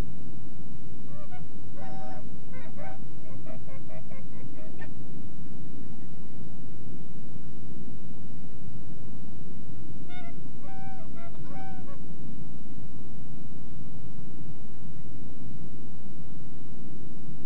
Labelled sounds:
Whooper Swan (Cygnus cygnus)
- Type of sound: nocturnal flight call